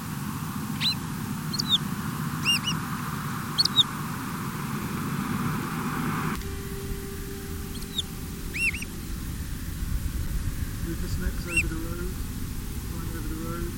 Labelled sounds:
White-rumped Snowfinch (Onychostruthus taczanowskii)